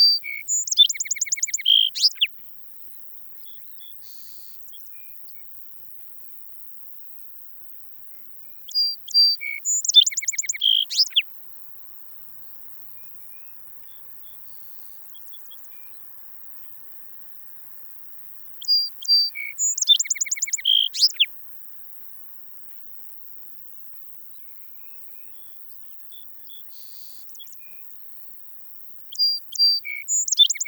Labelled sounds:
Song Sparrow (Melospiza melodia)
- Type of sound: song